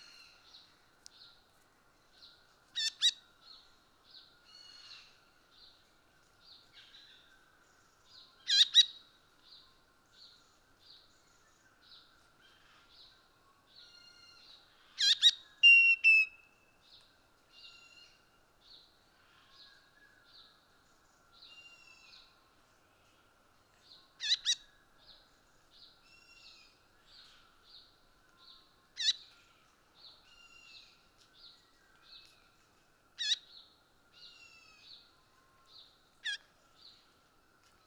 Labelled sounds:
Black Bulbul (Hypsipetes leucocephalus)